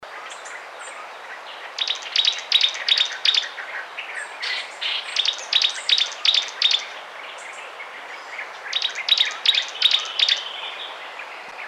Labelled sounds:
Grey-backed Camaroptera (Camaroptera brevicaudata)
- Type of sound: song
- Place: Spring Valley, Nairobi, Kenya
- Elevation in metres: 1700
- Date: 1998-10-02 07:30